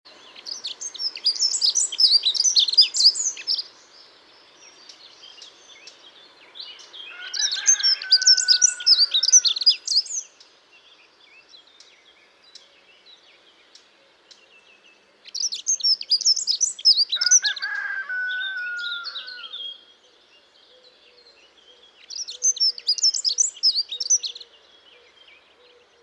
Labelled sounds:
Dunnock (Prunella modularis)
- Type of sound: song
- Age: adult
- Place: Geel, Antwerpen, Vlaanderen, Belgium
- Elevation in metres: 20
- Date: 2020-04-28 10:30